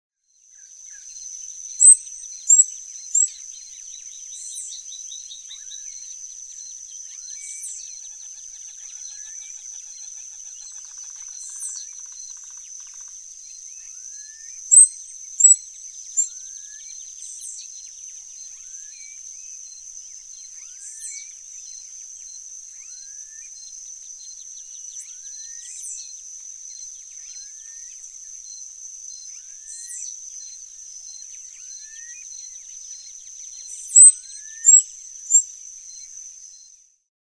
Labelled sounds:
Scaled Piculet (Picumnus squamulatus)
- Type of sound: song
- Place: Canoabo area, Carabobo, Venezuela
- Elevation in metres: 200
- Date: 2002-08-10 07:30
- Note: ID certainty 100%. (Archiv. tape 160 side A track 31 seq. A)